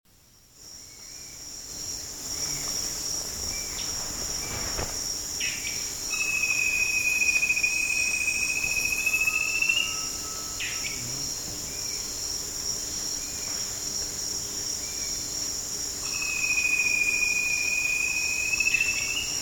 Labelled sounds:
Rufous-capped Antthrush (Formicarius colma)